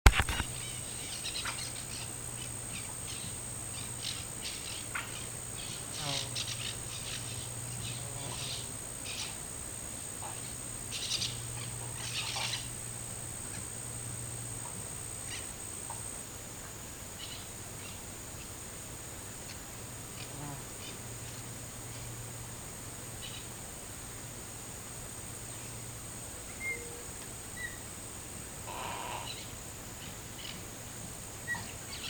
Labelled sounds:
Blue-crowned Parakeet (Thectocercus acuticaudatus)
- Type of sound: song
- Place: Coloso, Sucre, Montes de Maria, Colombia
- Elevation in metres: 300
- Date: 2011-08-08 08:00